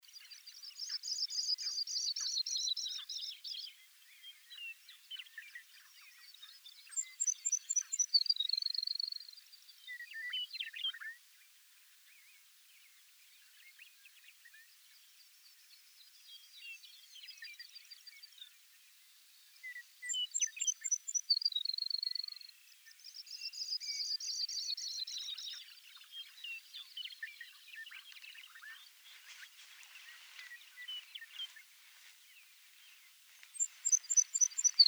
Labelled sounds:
Sprague's Pipit (Anthus spragueii)
- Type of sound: flight song
- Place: Old Post No. 43 (near Fir Mountain), Division No. 3, Saskatchewan, Canada
- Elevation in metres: 850
- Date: 2014-06-08 05:30